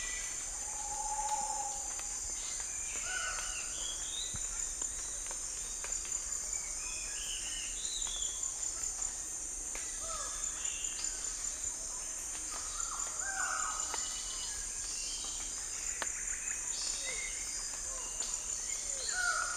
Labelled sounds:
Trumpet Manucode (Phonygammus keraudrenii)
- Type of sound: call
- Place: Kokas, Kabupaten Fakfak, Papua Barat, Indonesia
- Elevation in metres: 40
- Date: 2012-08-27 07:04